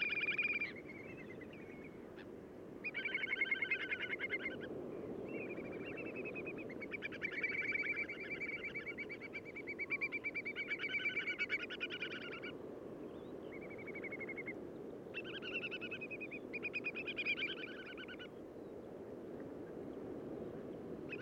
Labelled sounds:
Eurasian Whimbrel (Numenius phaeopus)
- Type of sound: flight call